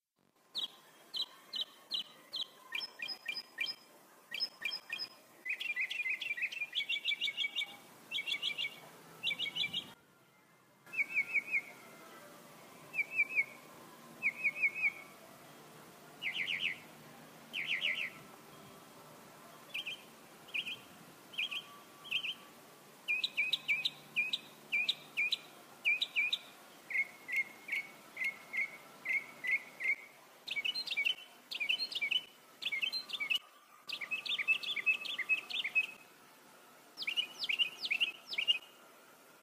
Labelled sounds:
Northern Mockingbird (Mimus polyglottos)
- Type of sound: song
- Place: Oklahoma City, Oklahoma County, Oklahoma, United States
- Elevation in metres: 360
- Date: 2017-05-07 10:00
- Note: Noise reduction Bird was singing from top of tree in urban setting